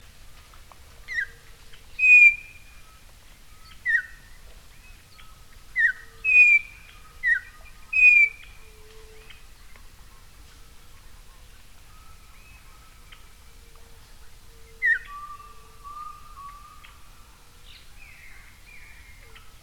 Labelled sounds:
Orange-backed Troupial (Icterus croconotus)
- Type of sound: ID certainty 100%. (Archiv. tape 378 side B track 15 seq. B)